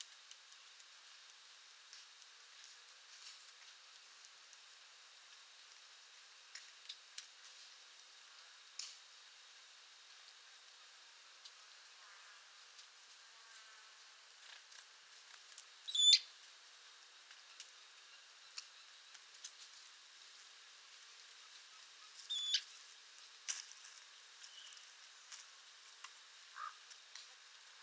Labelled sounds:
Northern Beardless Tyrannulet (Camptostoma imberbe)